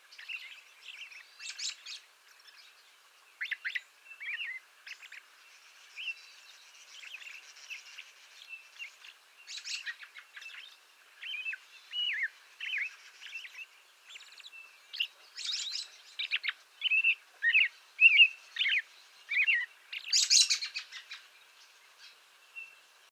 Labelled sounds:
American Robin (Turdus migratorius)